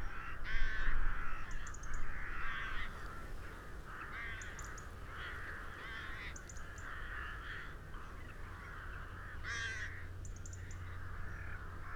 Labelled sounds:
Rook (Corvus frugilegus)